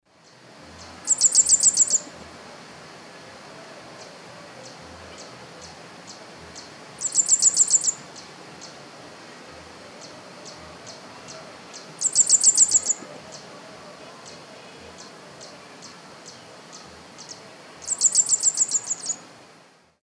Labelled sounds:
Rusty Flowerpiercer (Diglossa sittoides)
- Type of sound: song
- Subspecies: decorata
- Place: Pichincha: Tumbaco area, Ecuador
- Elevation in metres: 2300